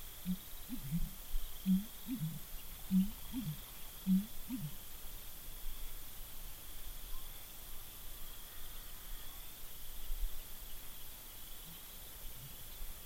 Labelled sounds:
American Bittern (Botaurus lentiginosus)
- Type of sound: pump-er-lunk